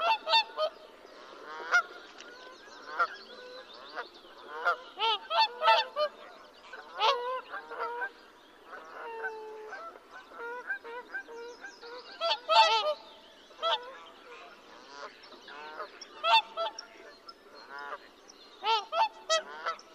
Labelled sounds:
Canada Goose (Branta canadensis)
- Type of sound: call